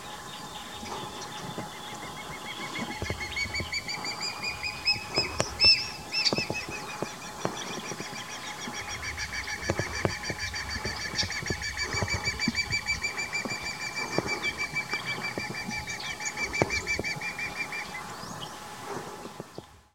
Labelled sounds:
Great Black Hawk (Buteogallus urubitinga)
- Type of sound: call
- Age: juvenile
- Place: Rincón de los Ciervos, Departamento de Artigas, Uruguay
- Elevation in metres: 60
- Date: 2022-07-18 01:30